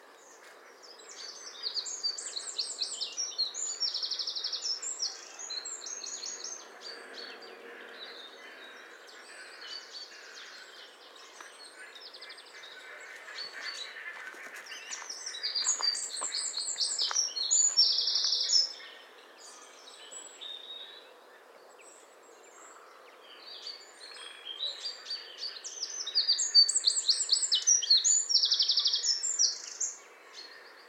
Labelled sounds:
Eurasian Wren (Troglodytes troglodytes)
- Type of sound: song
- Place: Bernissart, Hainaut, Wallonie, Belgium
- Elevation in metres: 20
- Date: 2021-03-07 08:16